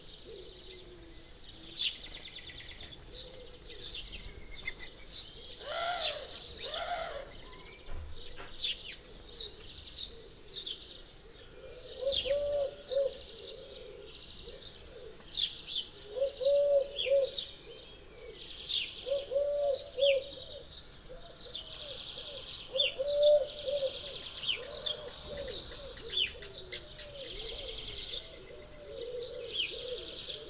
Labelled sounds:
Eurasian Tree Sparrow (Passer montanus)
- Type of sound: call
- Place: Ryedale District (near Helperthorpe), North Yorkshire, England, United Kingdom
- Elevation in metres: 80
- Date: 2014-06-04 05:22